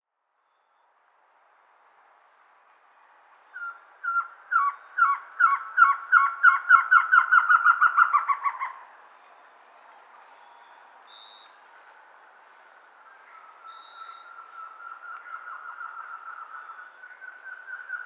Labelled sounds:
White-tailed Trogon (Trogon chionurus)
- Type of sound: song
- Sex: male
- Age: adult
- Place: Parque Nacional Natural Utría, Choco, Colombia
- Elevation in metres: 10
- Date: 2018-10-19 07:16